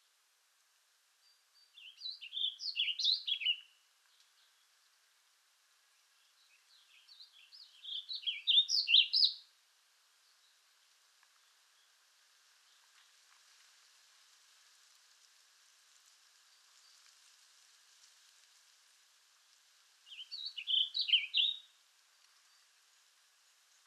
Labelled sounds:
Warbling Vireo (Vireo gilvus)
- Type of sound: song